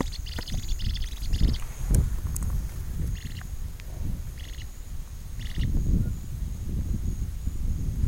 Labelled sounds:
Rufous-sided Pygmy Tyrant (Euscarthmus rufomarginatus)
- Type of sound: alarm call, call
- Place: Moju, Para, Brazil
- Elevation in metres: 20
- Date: 2013-09-14 16:30
- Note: Response to playback, in open campina, second state record